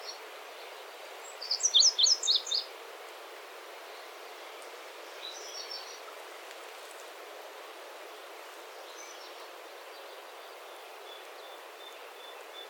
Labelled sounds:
Indigo Bunting (Passerina cyanea)
- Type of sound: song
- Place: Yolo Bypass Wildlife Area, Yolo County, California, United States
- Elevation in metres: 10
- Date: 2020-06-12 07:30